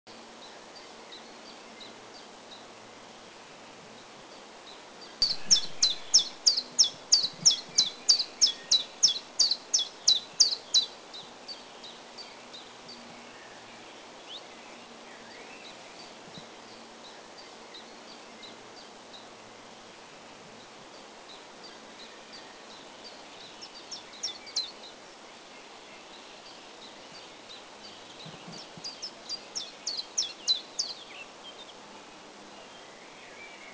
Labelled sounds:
Common Chiffchaff (Phylloscopus collybita)
- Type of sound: call, song
- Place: Viersel, Antwerp, Flanders, Belgium
- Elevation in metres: 10
- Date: 2010-05-15 08:00